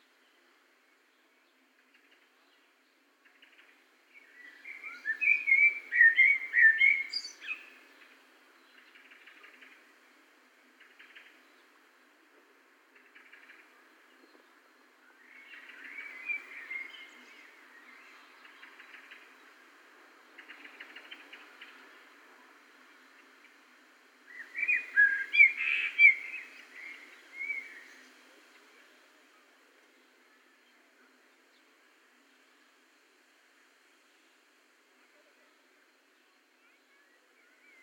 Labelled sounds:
Common Blackbird (Turdus merula)